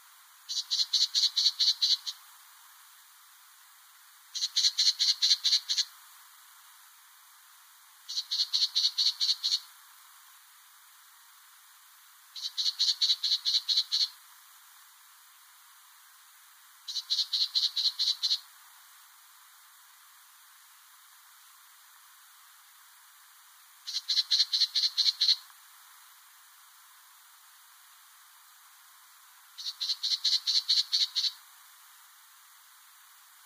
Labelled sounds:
Black-tailed Gnatcatcher (Polioptila melanura)
- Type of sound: song
- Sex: male
- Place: Blythe, Riverside County, California, United States
- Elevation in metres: 90
- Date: 2020-03-31 07:30